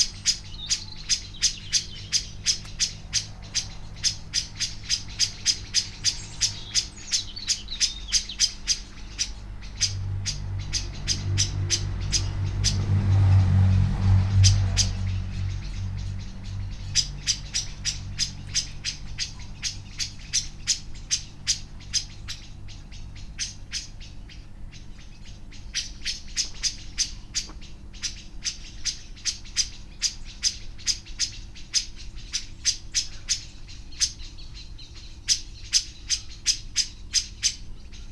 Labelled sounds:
Common Blackbird (Turdus merula)